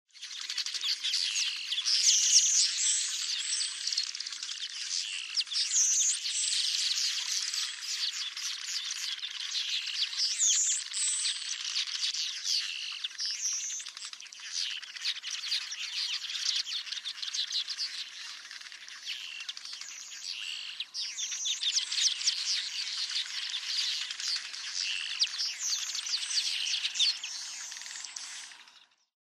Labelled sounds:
Village Weaver (Ploceus cucullatus)
- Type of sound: call
- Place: Muzi Pan, Kwazulu-Natal, South Africa
- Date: 2014-11-03 07:00